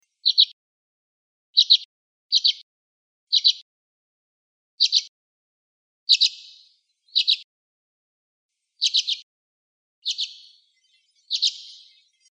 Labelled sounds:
Common Redpoll (Acanthis flammea)
- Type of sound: flight call
- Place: Fyrberget, Nävekvarn, Sweden
- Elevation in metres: 30
- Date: 2023-04-07 08:27